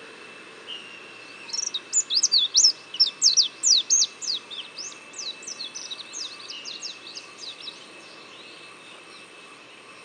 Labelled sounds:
Lowland White-eye (Zosterops meyeni)
- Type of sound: song